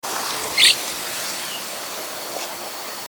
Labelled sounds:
Velvety Black Tyrant (Knipolegus nigerrimus)
- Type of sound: call
- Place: Parque Estadual Vila Velha, Ponta Grossa, Paraná, Brazil
- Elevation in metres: 850
- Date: 2013-07-04 16:30